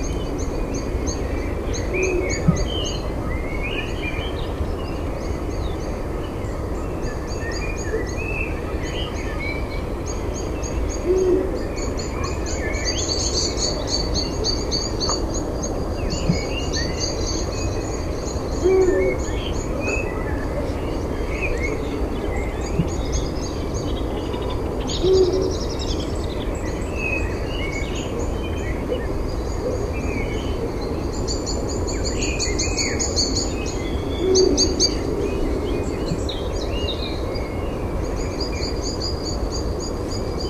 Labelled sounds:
Eurasian Eagle-Owl (Bubo bubo)
- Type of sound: song